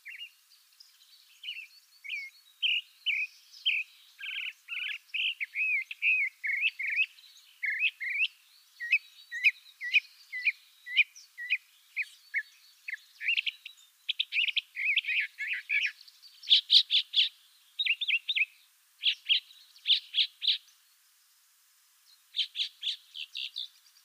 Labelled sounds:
Northern Mockingbird (Mimus polyglottos)
- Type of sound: song